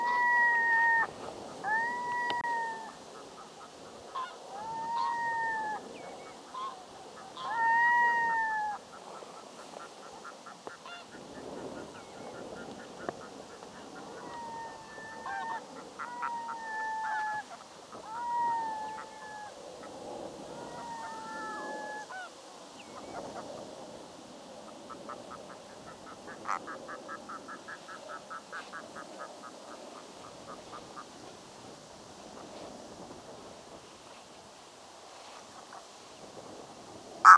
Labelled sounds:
Red-throated Loon (Gavia stellata)
- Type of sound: alarm call, call, flight call, song
- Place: Stokkseyri, Southern Region, Iceland
- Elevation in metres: 0
- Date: 2018-08-15 21:00